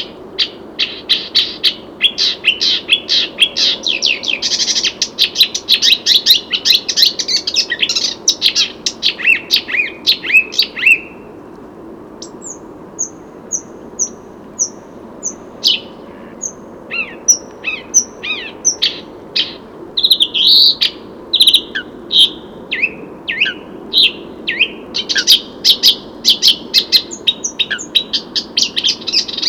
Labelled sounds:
Marsh Warbler (Acrocephalus palustris)
- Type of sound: song